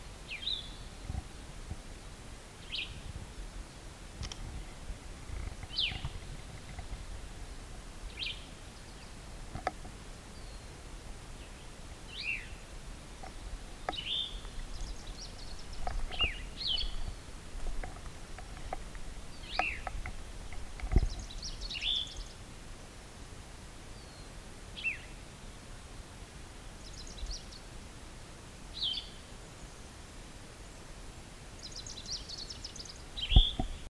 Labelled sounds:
Plumbeous Vireo (Vireo plumbeus)